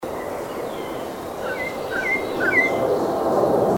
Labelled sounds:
Venezuelan Troupial (Icterus icterus)
- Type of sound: song
- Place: Humedal de Cordoba, Bogota, Cundinamarca, Colombia
- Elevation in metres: 2600
- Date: 2007-08-10 10:15